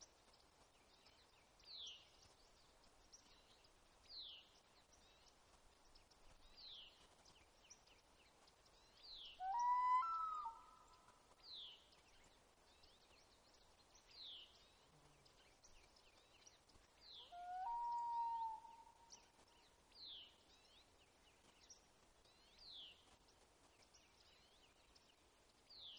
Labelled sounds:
Common Loon (Gavia immer)
- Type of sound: call
- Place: Nutuvukti Lake North, Alaska, United States
- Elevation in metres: 206
- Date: 2014-07-04